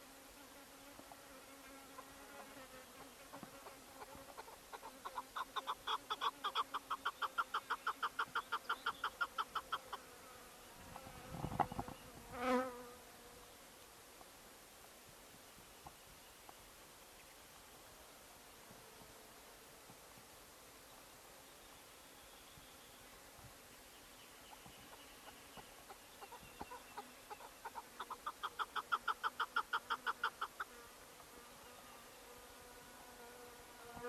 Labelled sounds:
Chukar Partridge (Alectoris chukar)
- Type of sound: call